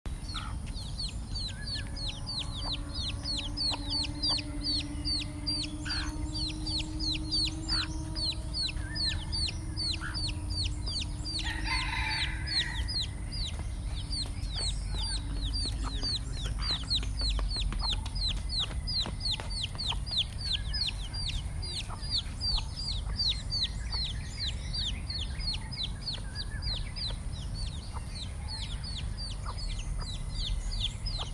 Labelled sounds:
Red Junglefowl (Gallus gallus)
- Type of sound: begging call, call, song
- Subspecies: spadiceus
- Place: Singapore Botanic Gardens, Singapore
- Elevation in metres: 20
- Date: 2022-04-10 07:00